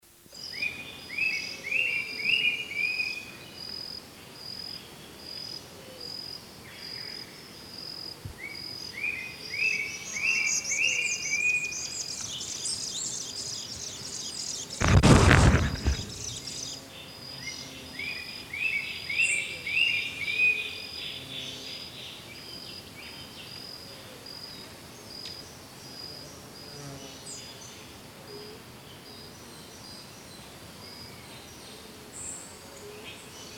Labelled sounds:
Bright-rumped Attila (Attila spadiceus)
- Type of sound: duet, song
- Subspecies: parvirostris
- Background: Chlorophonia cyanea (song and calls), Atlapetes melanocephalus (cascade ?=Tangara heinei? and calls), Myioborus miniatus (song), Henicorhina (song), various unidentified (calls)
- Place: Magdalena: San Lorenzo ridge, Sierra Nevada de Santa Marta, Colombia
- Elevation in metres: 1800
- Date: 2007-02-08 09:30
- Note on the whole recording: Humid forest. Krabbe (2008) cut 1. Tape reference: A 476-480, -511